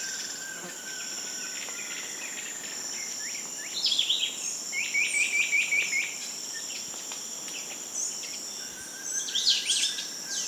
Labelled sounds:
Cinereous Antshrike (Thamnomanes caesius)
- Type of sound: call